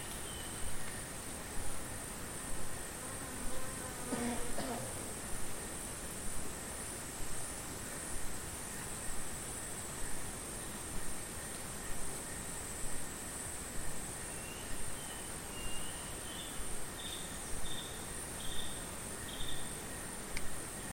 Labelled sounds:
Klaas's Cuckoo (Chrysococcyx klaas)
- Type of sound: song